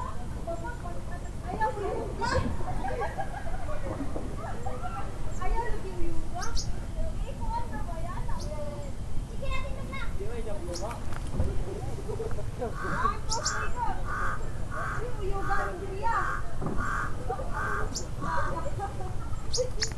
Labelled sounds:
Large-billed Crow (Corvus macrorhynchos)
- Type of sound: call